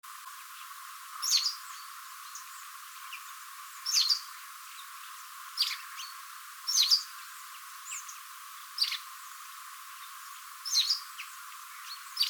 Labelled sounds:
White Wagtail (Motacilla alba)
- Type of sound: call
- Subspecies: alba
- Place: Novocheboksarsk, gorod Novocheboksarsk, Chuvashia, Russian Federation
- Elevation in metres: 80
- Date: 2014-09-02 08:00